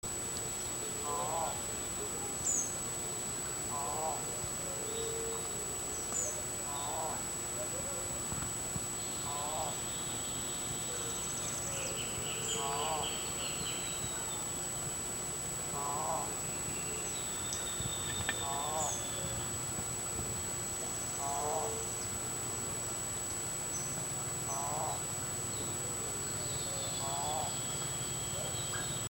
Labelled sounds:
Spot-winged Pigeon (Patagioenas maculosa)
- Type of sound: call
- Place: Hidráulica, Capão do Leão, Rio Grande do Sul, Brazil
- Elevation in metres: 30
- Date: 2007-06-17 12:11